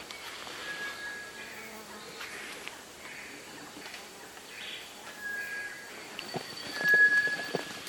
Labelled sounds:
Cinereous Tinamou (Crypturellus cinereus)
- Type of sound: song
- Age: adult
- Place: Sinop, Mato Grosso, Estrada Clotilde, Brazil
- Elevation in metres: 380
- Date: 2022-09-17 7:11
- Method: in the hand